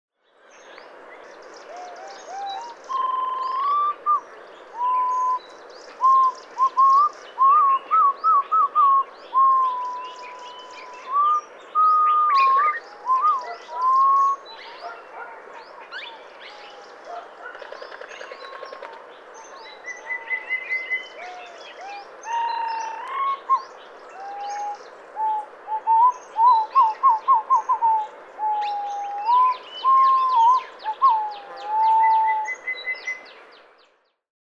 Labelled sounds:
Wedge-tailed Green Pigeon (Treron sphenurus)
- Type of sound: song
- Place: Pangot, Uttarakhand, India
- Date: 2019-04-12 17:30